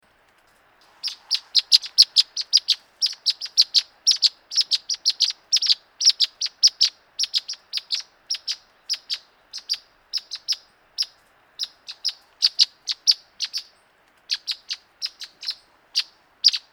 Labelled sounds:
Rufous Wren (Cinnycerthia unirufa)
- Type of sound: call
- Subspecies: unibrunnea
- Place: Acanama, Loja, Ecuador
- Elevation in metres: 3000
- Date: 2013-02-02 11:15
- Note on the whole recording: calls from a small group of birds moving through bamboo dominated temperate forest, in response to pishing